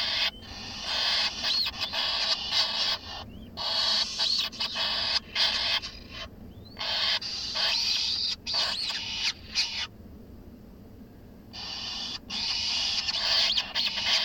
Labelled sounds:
Wedge-rumped Storm Petrel (Hydrobates tethys)